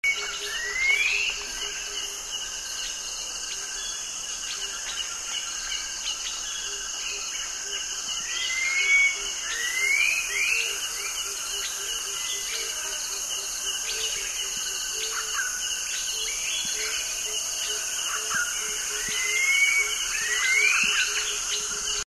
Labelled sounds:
Fraser's Rufous Thrush (Stizorhina fraseri)
- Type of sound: song
- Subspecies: vulpina
- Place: Mabira Forest, Uganda
- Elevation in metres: 1285
- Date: 2015-09-05 08:59